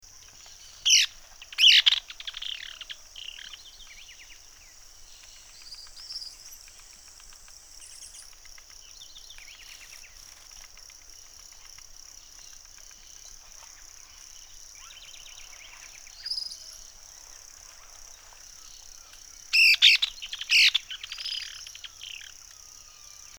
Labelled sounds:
Rufous-crowned Elaenia (Elaenia ruficeps)
- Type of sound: call
- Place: Mitu, Vaupes, Colombia
- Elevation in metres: 190
- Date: 2011-06-13 06:35
- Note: call from a pair in response to playback